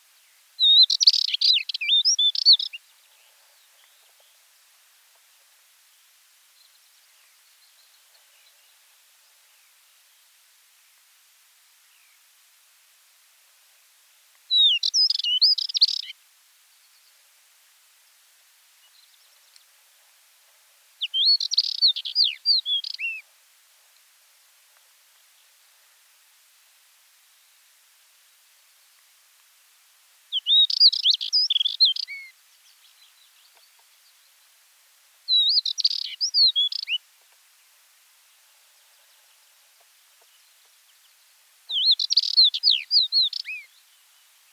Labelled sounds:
Spectacled Warbler (Curruca conspicillata)
- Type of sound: song